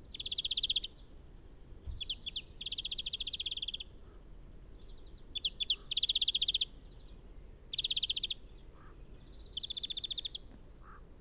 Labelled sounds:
European Greenfinch (Chloris chloris)